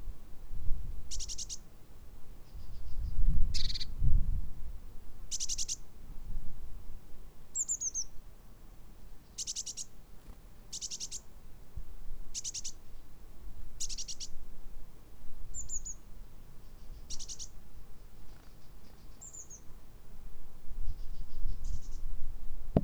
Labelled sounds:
Eurasian Blue Tit (Cyanistes caeruleus)
- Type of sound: call